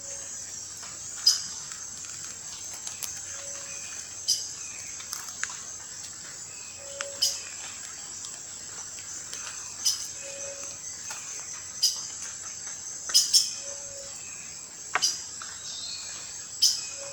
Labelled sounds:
Blue-black Grosbeak (Cyanoloxia cyanoides)
- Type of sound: call